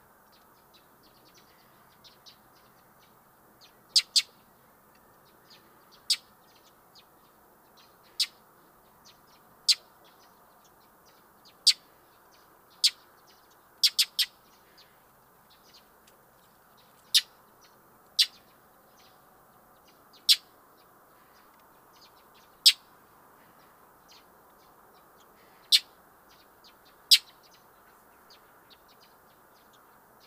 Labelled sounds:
Northern Mockingbird (Mimus polyglottos)
- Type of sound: call